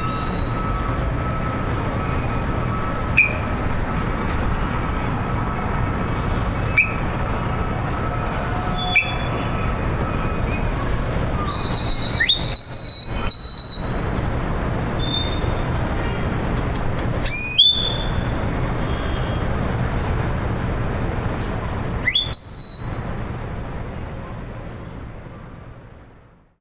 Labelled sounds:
Great-tailed Grackle (Quiscalus mexicanus)
- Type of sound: call